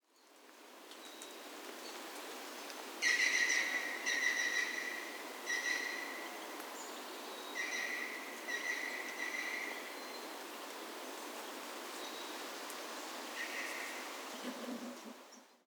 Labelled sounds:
European Green Woodpecker (Picus viridis)
- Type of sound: call
- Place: Grote Leenstertil (near Leens), Het Hogeland, Groningen, Netherlands
- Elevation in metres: 0
- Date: 2022-08-06 09:59
- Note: Small piece of marshy forest in agricultural area